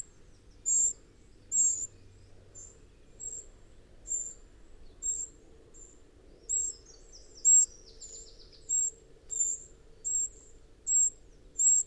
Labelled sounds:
Eurasian Wren (Troglodytes troglodytes)
- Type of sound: call